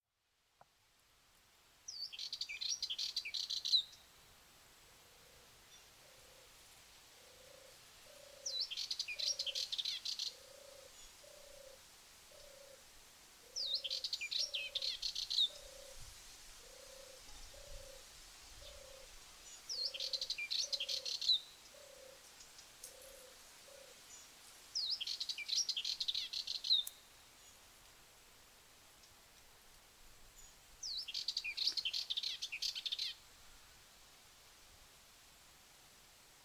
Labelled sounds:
Sardinian Warbler (Curruca melanocephala)
- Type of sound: song
- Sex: male
- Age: adult
- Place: Bivio Corropoli, TE, Italy
- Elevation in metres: 80
- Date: 2019-06-24 14:30
- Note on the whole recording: Singing from a bush on the edge of a little pond